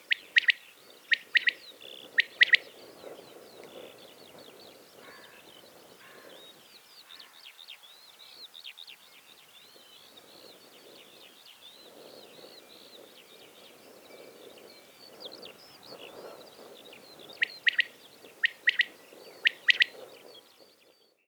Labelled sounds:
Common Quail (Coturnix coturnix)
- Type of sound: song